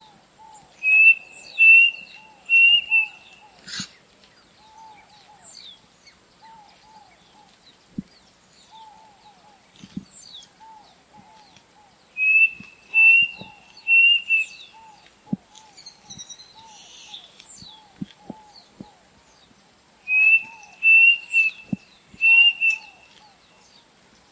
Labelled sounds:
Striped Cuckoo (Tapera naevia)
- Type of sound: song
- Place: El Obraje, Choluteca, Honduras
- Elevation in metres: 60
- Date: 2014-10-26 08:30